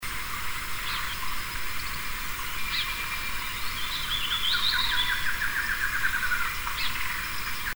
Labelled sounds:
Crimson-backed Tanager (Ramphocelus dimidiatus)
- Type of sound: call
- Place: Veredas Cayapal/Buenavista/Anatoli (Puerto Lleras-Cachipay), La Mesa, Cundinamarca, Colombia
- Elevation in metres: 1650
- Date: 2000-05-31